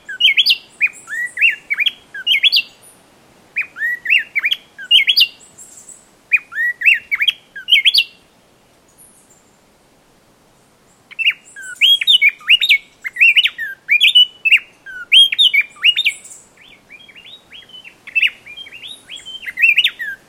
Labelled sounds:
Grey-breasted Wood Wren (Henicorhina leucophrys)
- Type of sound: song